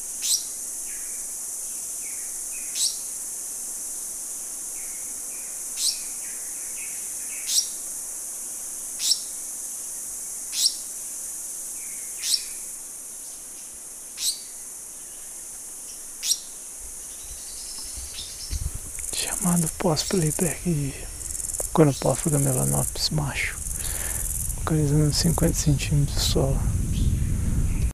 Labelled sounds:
Black-cheeked Gnateater (Conopophaga melanops)
- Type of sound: call